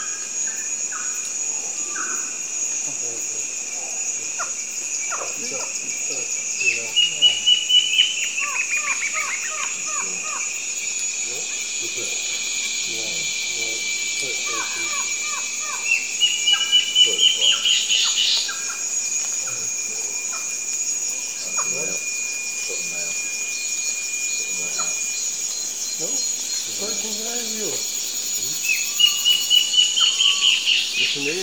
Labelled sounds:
Rondonia Warbling Antbird (Hypocnemis ochrogyna)
- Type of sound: song